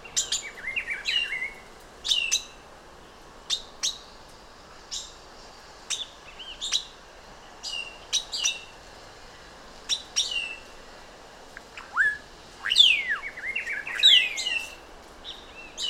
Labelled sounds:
Melodious Blackbird (Dives dives)